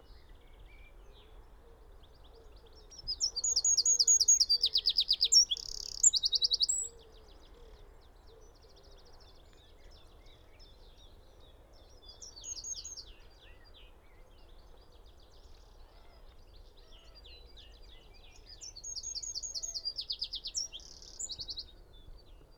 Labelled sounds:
Eurasian Wren (Troglodytes troglodytes)
- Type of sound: song